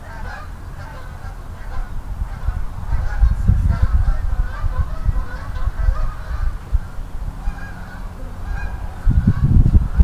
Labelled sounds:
Canada Goose (Branta canadensis)
- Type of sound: flight call
- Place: Nieuwvliet, Sluis, Zeeland, Netherlands
- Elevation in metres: 0
- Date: 2021-10-25 11:53